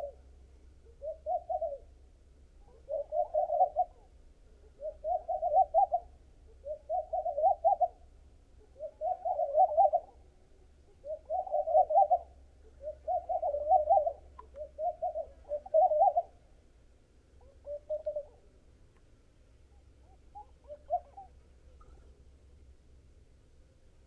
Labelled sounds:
Laughing Dove (Spilopelia senegalensis)
- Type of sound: song